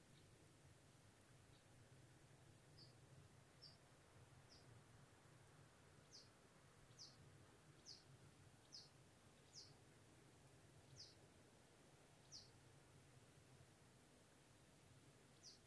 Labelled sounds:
Marsh Warbler (Acrocephalus palustris)
- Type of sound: song